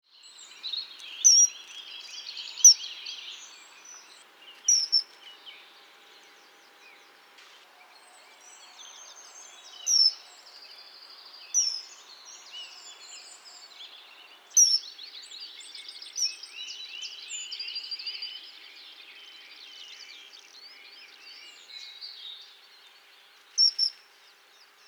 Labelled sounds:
Common Kingfisher (Alcedo atthis)
- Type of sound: song
- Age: adult
- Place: Västra Götalands län, Sweden
- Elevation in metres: 90
- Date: 2019-04-15 08:34